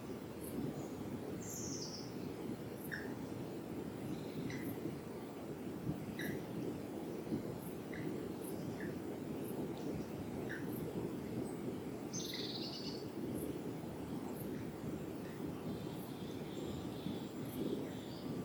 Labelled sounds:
Grey-headed Woodpecker (Picus canus)